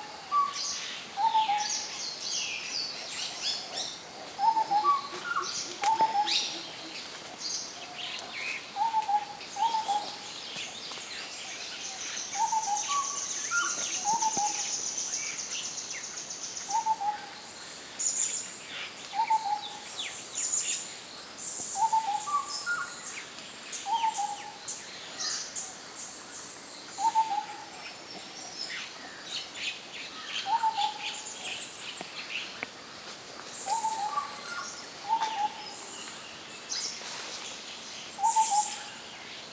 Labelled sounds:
Indian Scimitar Babbler (Pomatorhinus horsfieldii)